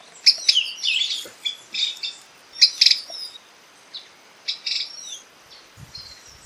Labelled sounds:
Fork-tailed Tody-Tyrant (Hemitriccus furcatus)
- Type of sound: song
- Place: Resende, Rio de Janeiro, Brazil
- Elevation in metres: 800
- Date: 2021-09-23 13:43